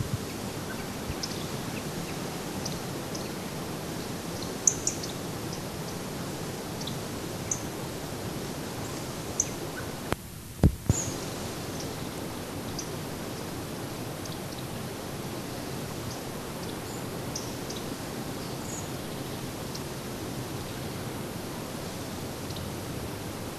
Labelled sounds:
European Robin (Erithacus rubecula)
- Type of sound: call